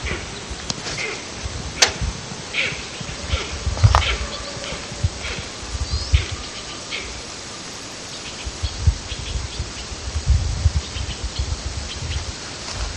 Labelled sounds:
Steppe Eagle (Aquila nipalensis)
- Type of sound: call
- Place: Berinag, Pithoragarh, Uttarakhand, India
- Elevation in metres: 1700
- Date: 2017-02-26 12:33
- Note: Saw a few birds flying over and a few sitting. Heard one of the birds over head calling, attempted to record them. One of the perching birds took flight and made the recorded call. In the background Red-billed Blue magpies can be heard quite some distance away